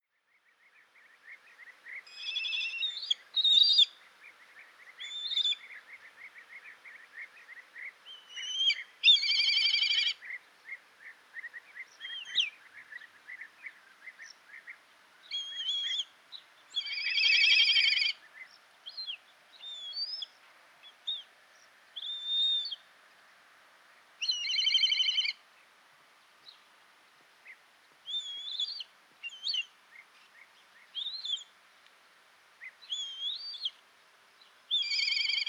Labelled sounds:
Black Kite (Milvus migrans)
- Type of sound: begging call
- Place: Aljarafe (near Aznalcázar), Sevilla, Andalucía, Spain
- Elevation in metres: 0
- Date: 2018-08-07 09:59